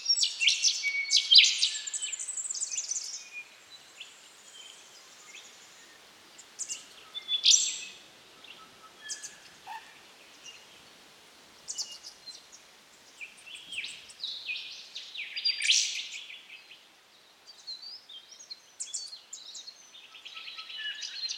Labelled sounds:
Rufous Songlark (Cincloramphus mathewsi)
- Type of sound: song